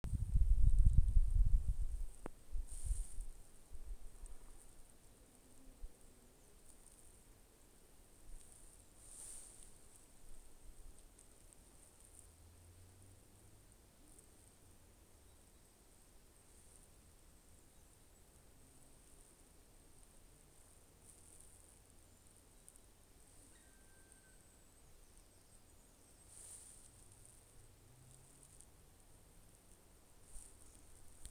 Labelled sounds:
Black Woodpecker (Dryocopus martius)
- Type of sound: call
- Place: Botkyrka, Botkyrka Municipality, Stockholm County, Sweden
- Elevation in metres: 70
- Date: 2024-03-30 12:15